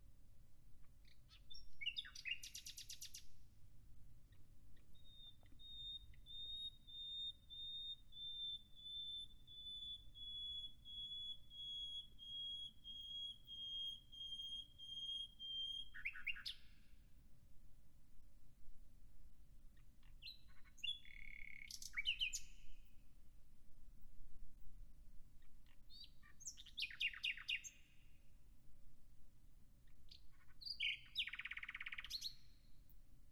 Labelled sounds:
Common Nightingale (Luscinia megarhynchos)
- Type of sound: song